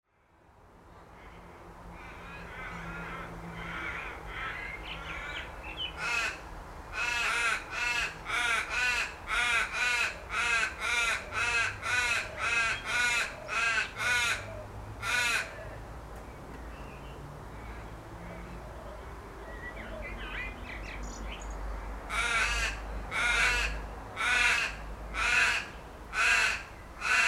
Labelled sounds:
Little Raven (Corvus mellori)
- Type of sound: call, song
- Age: adult
- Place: Merri Creek Coburg near Bell Street Melbourne, Australia
- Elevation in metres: 50
- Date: 2015-10-24 16:30
- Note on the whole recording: A group of Little Ravens gather on the cables along Elizabeth Street Coburg. These birds live in a large group in Coburg Cemetery and along the Merri Creek. Two birds duet in the foreground